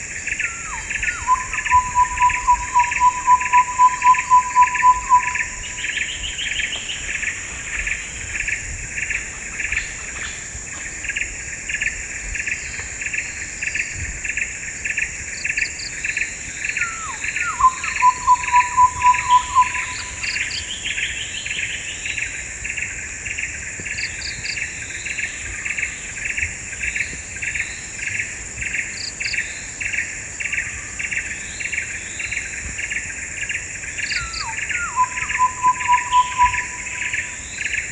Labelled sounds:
Bold-striped Tit-Babbler (Mixornis bornensis)
- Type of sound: Song
- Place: Jalan Badas, Belait, Brunei
- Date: 2021-05-25 07:55